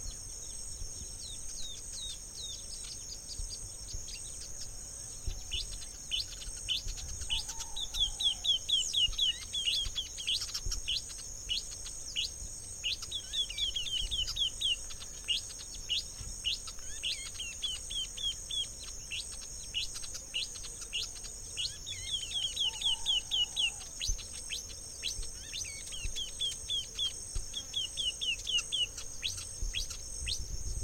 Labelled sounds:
Red-faced Cisticola (Cisticola erythrops)
- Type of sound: song